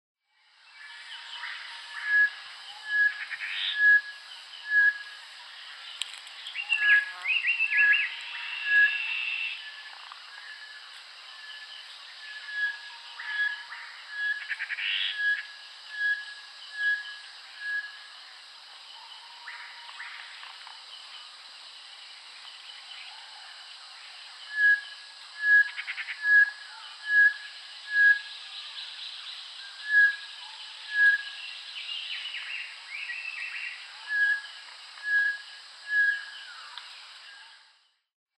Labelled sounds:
Margaret's Batis (Batis margaritae)